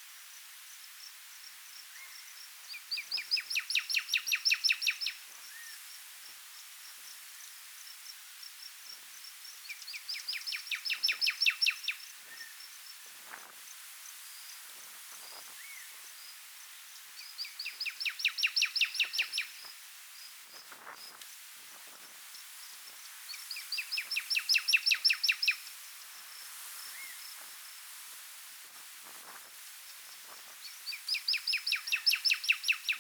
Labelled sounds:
Pyrrhuloxia (Cardinalis sinuatus)
- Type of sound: song